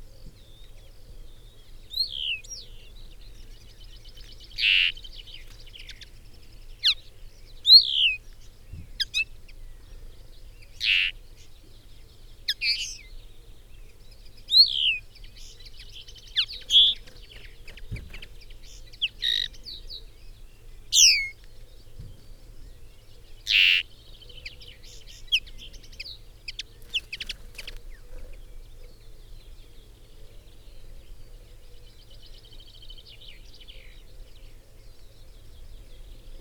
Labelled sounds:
Common Linnet (Linaria cannabina)
- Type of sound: song